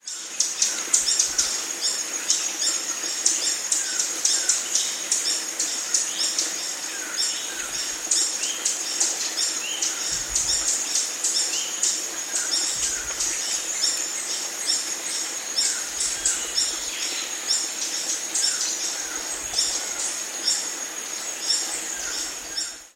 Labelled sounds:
Green Hermit (Phaethornis guy)
- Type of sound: call
- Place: Reserva Natural Cauquitá, Colombia
- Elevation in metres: 1100
- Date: 2019-02-06 17:00